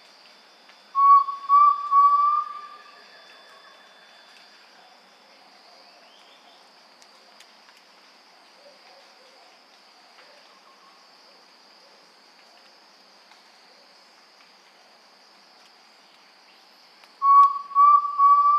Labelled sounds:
Undulated Tinamou (Crypturellus undulatus)
- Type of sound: song